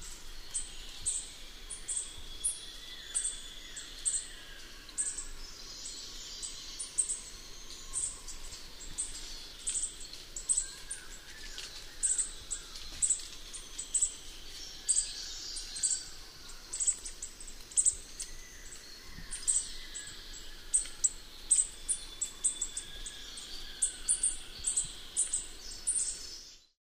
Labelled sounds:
White-throated Oxylabes (Oxylabes madagascariensis)
- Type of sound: call